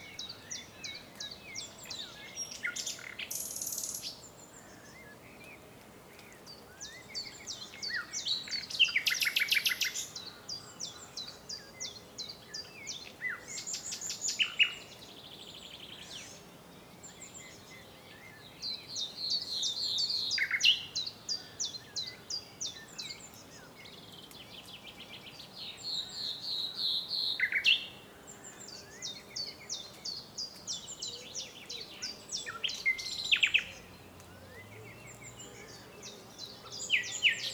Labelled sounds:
Common Nightingale (Luscinia megarhynchos)
- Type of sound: song